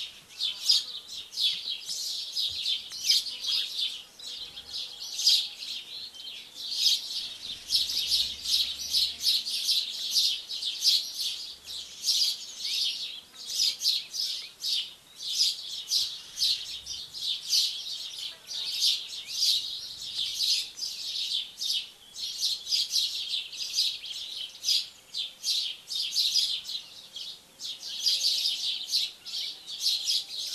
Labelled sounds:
House Sparrow (Passer domesticus)